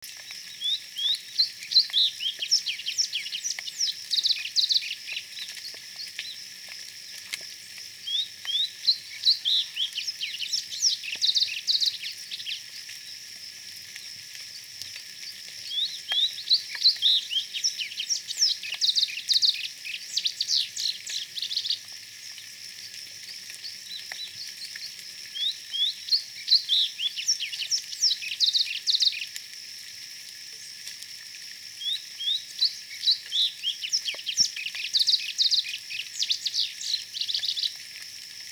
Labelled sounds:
Plumbeous Seedeater (Sporophila plumbea)
- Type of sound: song
- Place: Darcinópolis, Darcinópolis, Tocantins, Brazil
- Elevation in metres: 300
- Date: 2019-02-19 05:30